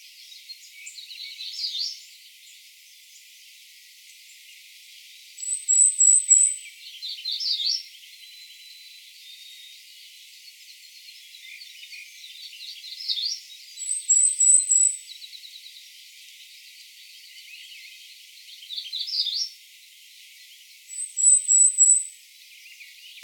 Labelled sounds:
Cape May Warbler (Setophaga tigrina)
- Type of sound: song